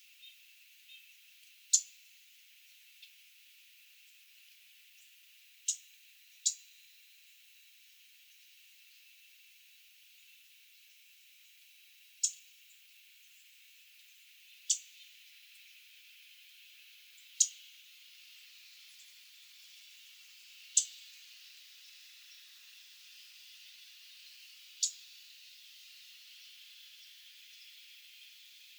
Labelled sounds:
Townsend's Warbler (Setophaga townsendi)
- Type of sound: call